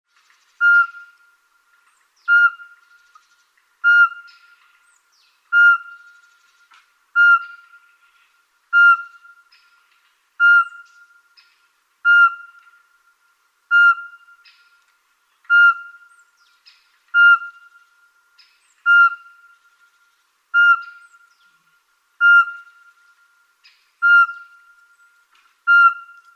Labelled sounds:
Eurasian Pygmy Owl (Glaucidium passerinum)
- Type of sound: song
- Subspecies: passerinum
- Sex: male
- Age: adult
- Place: Gmina Stary Brus (near Kołacze), Powiat włodawski, Lubelskie, Poland
- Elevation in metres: 160
- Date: 2021-03-20 12:00